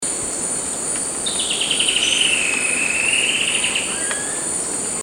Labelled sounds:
Spix's Woodcreeper (Xiphorhynchus spixii)
- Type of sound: song
- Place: Novo Progresso, State of Pará, Brazil
- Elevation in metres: 260
- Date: 2019-06-18 07:30